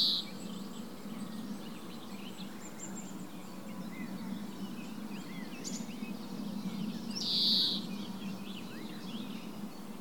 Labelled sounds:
European Greenfinch (Chloris chloris)
- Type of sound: song